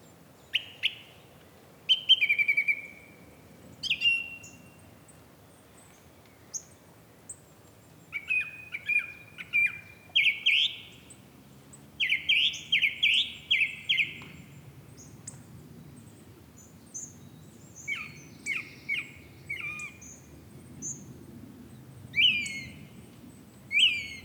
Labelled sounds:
Song Thrush (Turdus philomelos)
- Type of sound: song